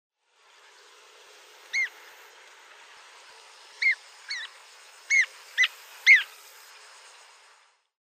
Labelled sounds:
Stilt Sandpiper (Calidris himantopus)
- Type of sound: call
- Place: Biolab Road, Canaveral National Seashore, Brevard County, Florida, United States
- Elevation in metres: 0
- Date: 2013-07-25 13:10